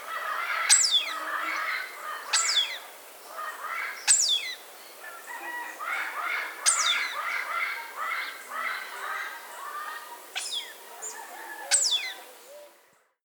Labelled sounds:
Groove-billed Ani (Crotophaga sulcirostris)
- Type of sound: call
- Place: Mana Dulce, Cundinamarca, Colombia
- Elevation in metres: 380
- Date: 2020-05-10 17:00